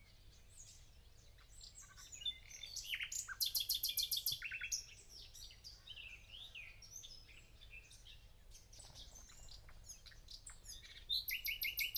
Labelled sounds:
Common Nightingale (Luscinia megarhynchos)
- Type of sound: song